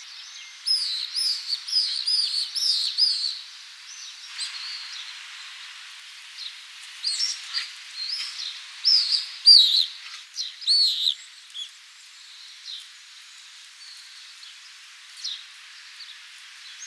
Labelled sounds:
Pallid Swift (Apus pallidus)
- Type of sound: flight call